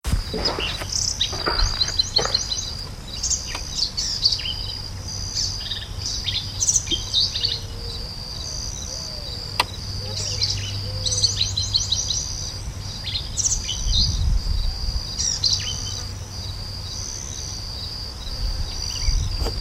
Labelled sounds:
Black-capped Vireo (Vireo atricapilla)
- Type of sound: song
- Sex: male
- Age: adult
- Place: Blair, Taylor County, Texas, United States
- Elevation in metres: 650
- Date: 2021-05-06 20:00
- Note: Amplified. Changed from MP4 to MP3 On a bridge over a creek branch. The singing canyon towhee is nearly as prominent are the black-capped vireo